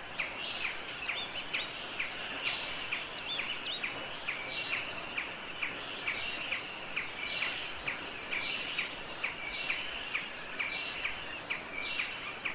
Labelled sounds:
Rufous-vented Tapaculo (Scytalopus femoralis)
- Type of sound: song